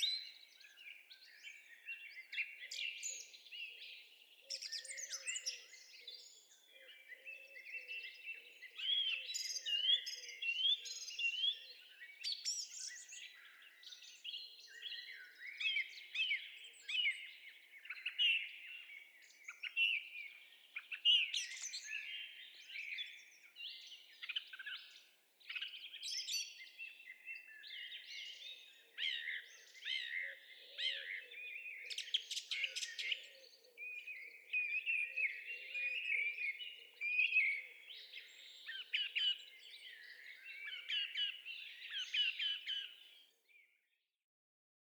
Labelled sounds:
Song Thrush (Turdus philomelos)
- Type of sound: song